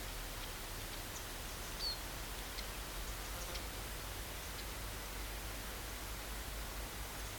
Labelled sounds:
Common Chiffchaff (Phylloscopus collybita)
- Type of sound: call
- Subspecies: tristis
- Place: Ebeltoft, Syddjurs Municipality, Central Denmark Region, Denmark
- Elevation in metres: 0
- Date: 2022-10-15 10:30